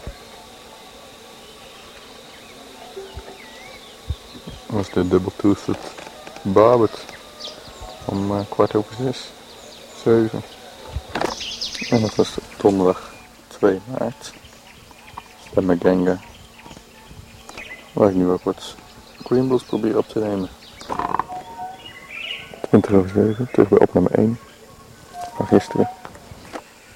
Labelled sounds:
Double-toothed Barbet (Lybius bidentatus)
- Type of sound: song